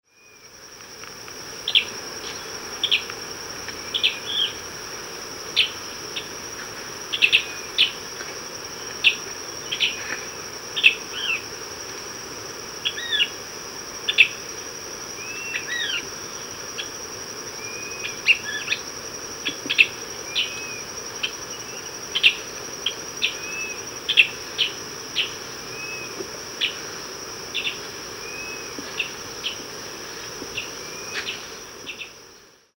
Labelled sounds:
Western Fire-eye (Pyriglena maura)
- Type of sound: call
- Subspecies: pacifica
- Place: Pichincha: Maquipucuna at 1350 m, Ecuador
- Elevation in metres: 1300
- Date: 1995-08-16 14:40